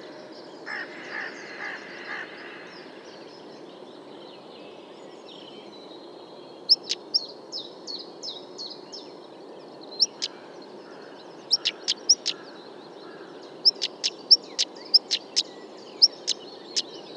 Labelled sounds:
European Stonechat (Saxicola rubicola)